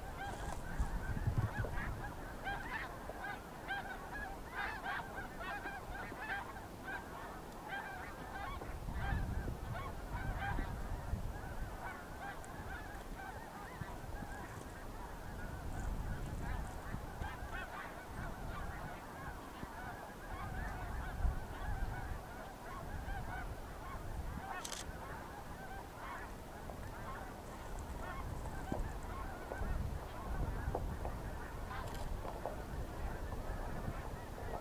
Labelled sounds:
Snow Goose (Anser caerulescens)
- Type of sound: flight call